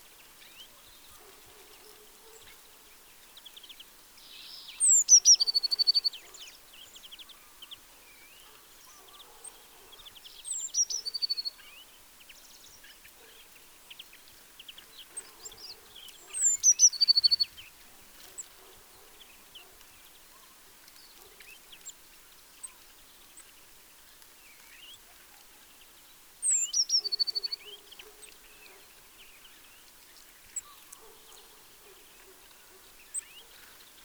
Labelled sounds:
Eurasian Blue Tit (Cyanistes caeruleus)
- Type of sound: song